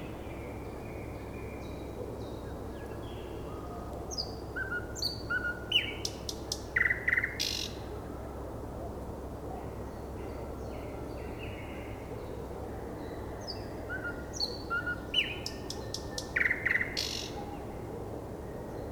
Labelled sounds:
Thrush Nightingale (Luscinia luscinia)
- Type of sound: song